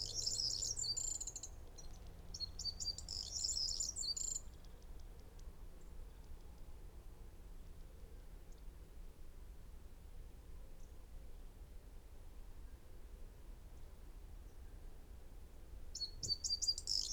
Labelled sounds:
Corn Bunting (Emberiza calandra)
- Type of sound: song